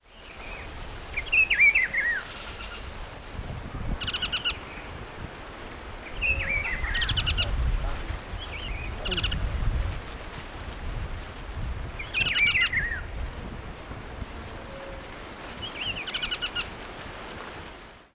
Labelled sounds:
Yellow-tufted Woodpecker (Melanerpes cruentatus)
- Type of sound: call
- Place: Rio Grande forest reserve, Bolívar, Venezuela
- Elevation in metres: 160
- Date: 2011-03-30 00:00